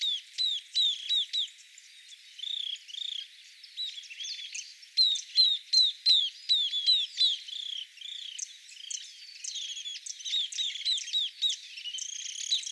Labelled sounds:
Southern Beardless Tyrannulet (Camptostoma obsoletum)
- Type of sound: begging call, song
- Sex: female, male
- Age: juvenile
- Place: Pichincha: Tumbaco area, Ecuador
- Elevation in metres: 2300
- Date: 2015-10-25 10:30
- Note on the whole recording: The birds were on a Acacia tree 8 m distance. I could seem them well. They were at least 6 birds, some of them making song call, the others soft trills, maybe begging calls or social calls